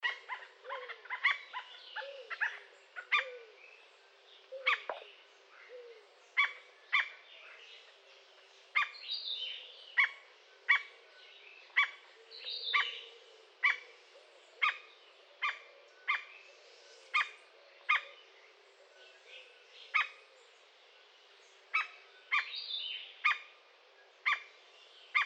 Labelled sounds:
Puerto Rican Woodpecker (Melanerpes portoricensis)
- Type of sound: call
- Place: Bosque Estatal Maricao, Puerto Rico
- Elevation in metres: 800
- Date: 2016-03-13 08:00